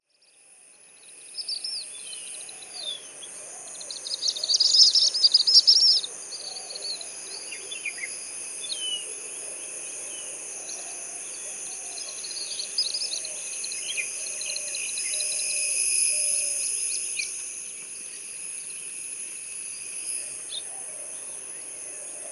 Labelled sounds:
Asian Palm Swift (Cypsiurus balasiensis)
- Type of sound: flight call
- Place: Thrissur, Thrissur, Kerala, India
- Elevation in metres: 30
- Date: 2022-06-19 07:00